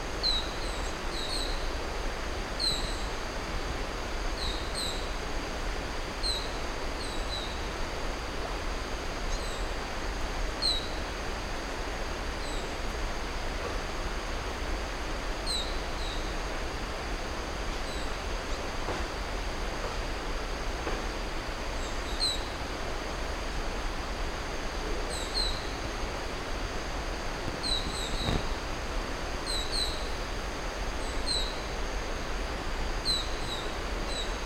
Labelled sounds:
Moluccan Starling (Aplonis mysolensis)
- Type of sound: song
- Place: Kanike, Seram, Maluku, Indonesia
- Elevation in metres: 600
- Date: 2013-02-11 12:30
- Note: Group of starlings was calling from top of bare tree in open garden area